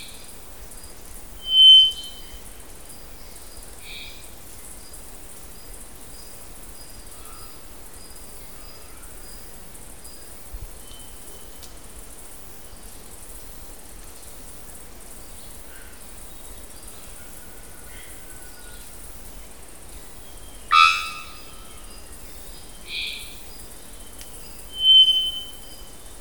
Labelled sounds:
Three-wattled Bellbird (Procnias tricarunculatus)
- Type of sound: song